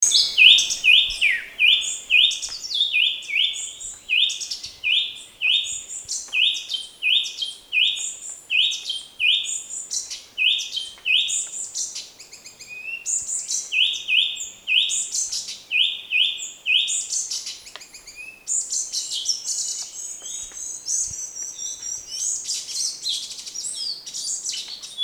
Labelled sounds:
Ochre-breasted Tanager (Chlorothraupis stolzmanni)
- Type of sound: song
- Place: Reserva Natural río Ñambí, Vereda el Barro, Altaquer, Barbacoas, Nariño., Colombia
- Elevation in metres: 1400
- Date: 2017-07-31 06:30